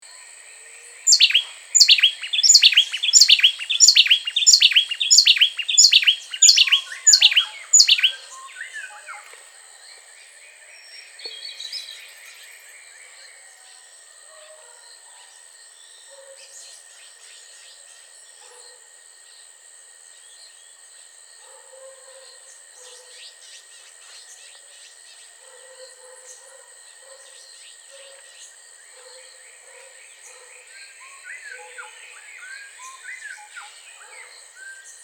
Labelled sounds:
Riverside Wren (Cantorchilus semibadius)
- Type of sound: song
- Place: Rio Guanabano, Chiriqui Province, Panama
- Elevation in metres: 5
- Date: 2009-03-22 18:10